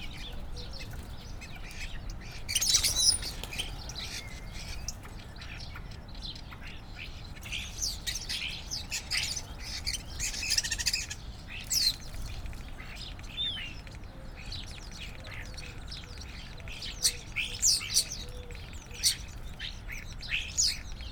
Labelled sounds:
Common Starling (Sturnus vulgaris)